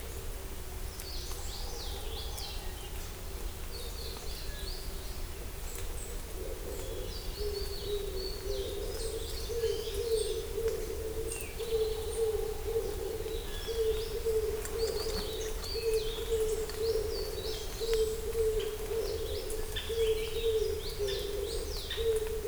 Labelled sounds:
Oriental Turtle Dove (Streptopelia orientalis)
- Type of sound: song